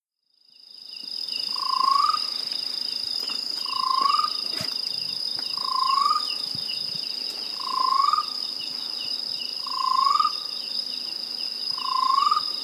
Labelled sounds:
Lühder's Bushshrike (Laniarius luehderi)
- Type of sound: song
- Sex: male
- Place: Burahya, Kabarole, Western Region, Uganda
- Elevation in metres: 1500
- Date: 2019-06-21 16:40
- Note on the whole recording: Male solo singing. The same male duetting with female (XC486773). High Pass Filter (24dB/200Hz)